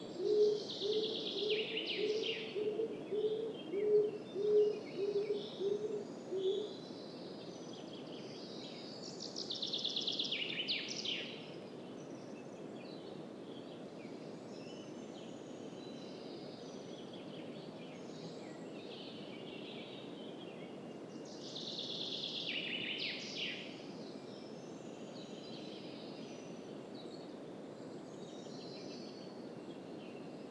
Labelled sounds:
Stock Dove (Columba oenas)
- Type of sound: song
- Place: Stolowe Mts. NP, Gmina Szczytna (near Szczytna), Powiat kłodzki, Województwo dolnośląskie, Poland
- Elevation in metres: 700
- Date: 2022-07-04 07:00
- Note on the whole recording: beech forest at a slope